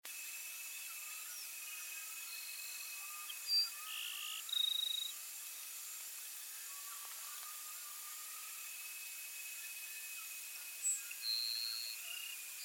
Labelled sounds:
Grassland Sparrow (Ammodramus humeralis)
- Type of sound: song
- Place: Tambopata, Madre de Dios, Peru
- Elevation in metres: 260
- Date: 2005-11-21 17:30
- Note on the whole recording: Natural song from a bird (same as in XC146552) singing 2m up on post in grazed pasture along highway. Late afternoon